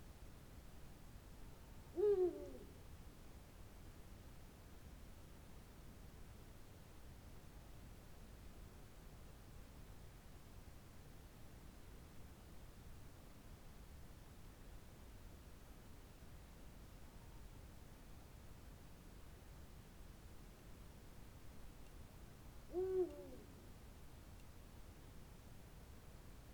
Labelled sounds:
Eurasian Eagle-Owl (Bubo bubo)
- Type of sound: song